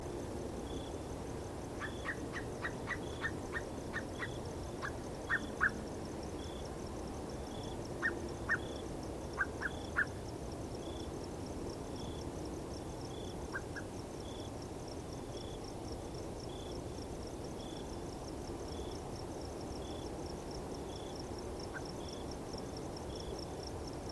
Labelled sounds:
Common Poorwill (Phalaenoptilus nuttallii)
- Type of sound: flight call
- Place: East Loma Alta Drive, Altadena, Los Angeles County, California, United States
- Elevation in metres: 460
- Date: 2016-02-18 23:02
- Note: Recorded as the bird sallied forth from a roadcut behind some houses on the northern edge of suburban Altadena. This is a small patch of chaparral a few hundred meters from the edge of extensive chaparral in the Angeles National Forest of the San Gabriel Mountains. Equipment: Sony PCM-M10 recorder, a Sennheiser ME62 microphone, and a Telinga 22 inch dish. Modifications to the file: cropped. The gain was set a bit too low--at about level 5--due to a problem I had with a setting on the recorder